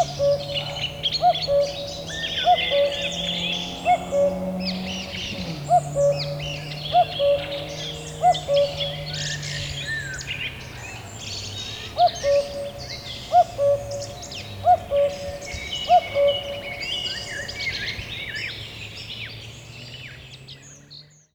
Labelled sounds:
Common Cuckoo (Cuculus canorus)